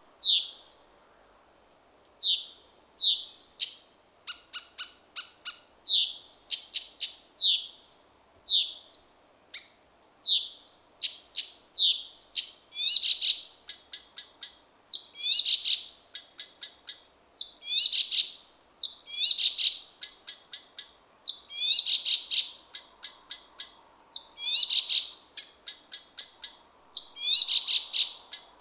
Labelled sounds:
Blyth's Reed Warbler (Acrocephalus dumetorum)